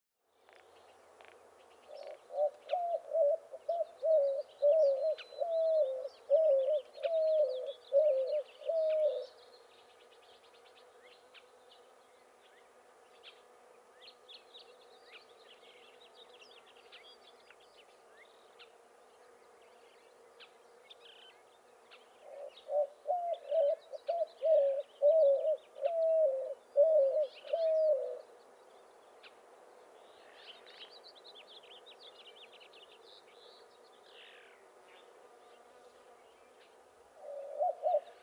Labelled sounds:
White-winged Dove (Zenaida asiatica)
- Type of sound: song
- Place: Tamarisk Grove, Anza Borrego SP, San Diego County, California, United States
- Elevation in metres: 420
- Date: 2012-03-15 07:54